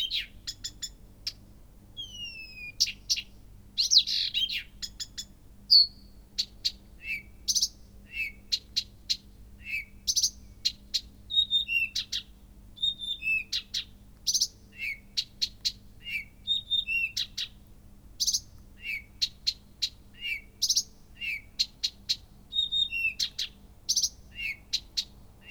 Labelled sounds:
Blyth's Reed Warbler (Acrocephalus dumetorum)